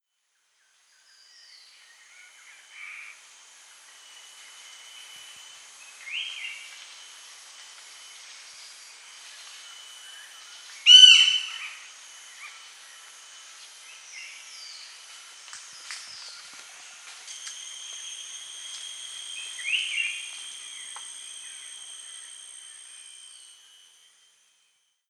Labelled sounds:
Banded Woodpecker (Chrysophlegma miniaceum)
- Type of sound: call
- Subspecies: malaccense
- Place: Ulu Muda, Malaysia
- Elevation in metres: 120
- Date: 2017-08-26 09:00